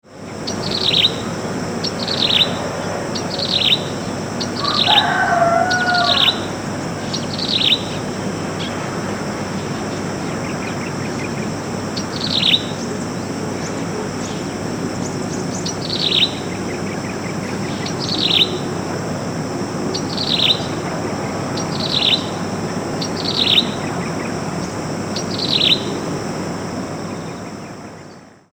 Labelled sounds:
Yellow-bellied Prinia (Prinia flaviventris)
- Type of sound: song
- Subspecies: latrunculus
- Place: Palangkaraya, Central Kalimantan, Borneo, Indonesia
- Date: 2012-09-11 06:00